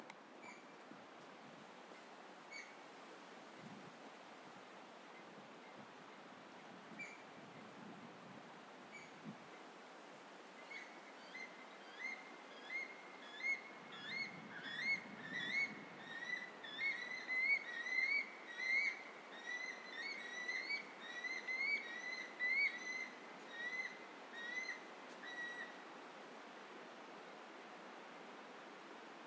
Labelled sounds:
Weka (Gallirallus australis)
- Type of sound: begging call, call, duet
- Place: Marlborough District, Marlborough, New Zealand
- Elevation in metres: 20
- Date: 2021-09-07 19:00
- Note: weka duet: call, answer, duet